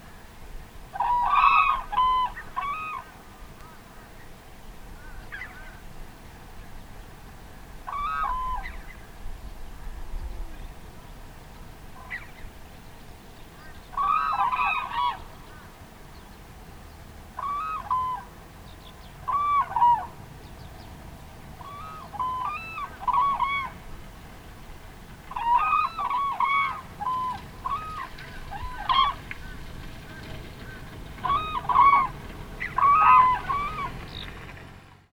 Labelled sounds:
Black-necked Crane (Grus nigricollis)
- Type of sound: call